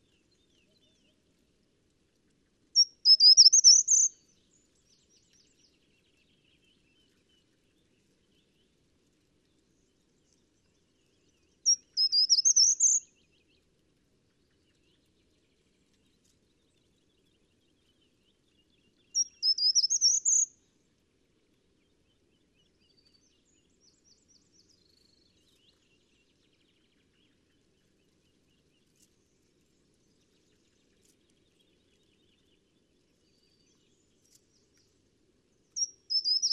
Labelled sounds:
Short-toed Treecreeper (Certhia brachydactyla)
- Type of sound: song